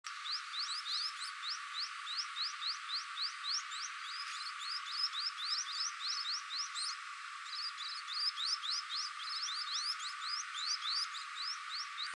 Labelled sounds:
Javan Munia (Lonchura leucogastroides)
- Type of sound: call
- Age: juvenile
- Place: Tugu, Kota Semarang, Jawa Tengah, Indonesia
- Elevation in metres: 0
- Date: 2006-07-11 08:30